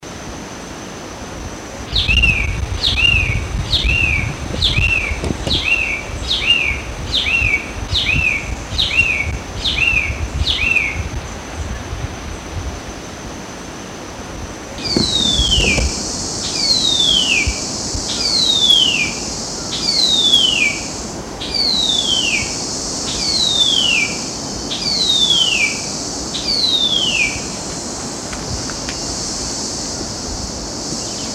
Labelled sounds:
Makira Cicadabird (Edolisoma salomonis)
- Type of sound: song
- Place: lower Baranaigasi Ridge, Makira, Solomon Islands
- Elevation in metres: 350
- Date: 2006-12-07 10:30
- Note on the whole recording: Tape ref. B 476-479, 484-488, 490-495